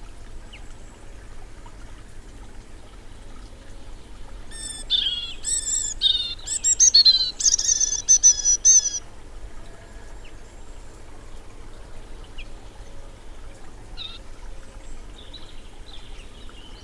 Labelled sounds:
European Robin (Erithacus rubecula)
- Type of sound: song